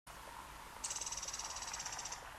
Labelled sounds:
Cetti's Warbler (Cettia cetti)
- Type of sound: call
- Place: brazo del este, sevilla, andalucía, Spain
- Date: 2015-11-13